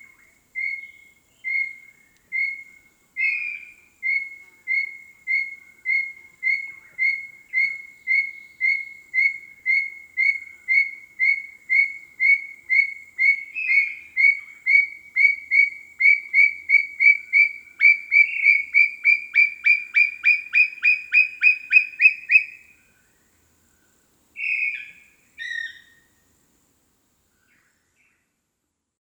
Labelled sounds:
Brown Tinamou (Crypturellus obsoletus)
- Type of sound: song